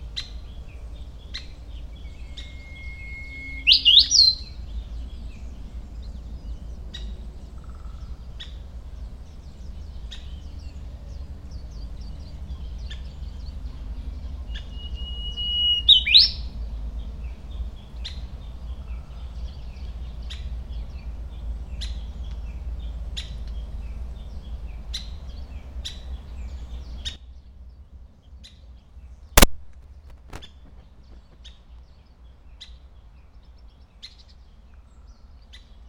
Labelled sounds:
Brown-flanked Bush Warbler (Horornis fortipes)
- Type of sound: song